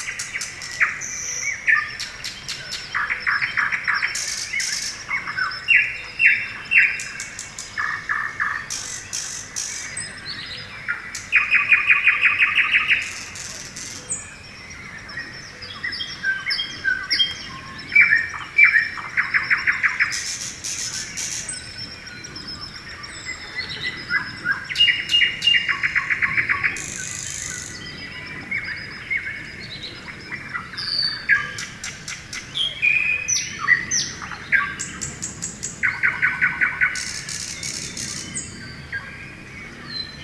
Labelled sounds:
Thrush Nightingale (Luscinia luscinia)
- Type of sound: song